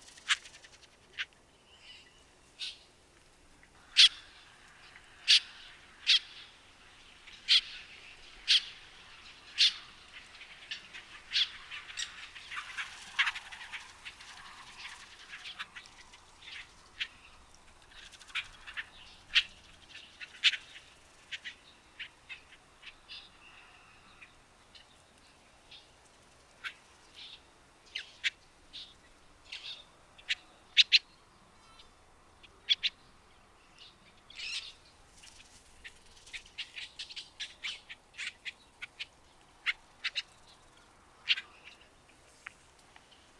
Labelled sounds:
Tricolored Blackbird (Agelaius tricolor)
- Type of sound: call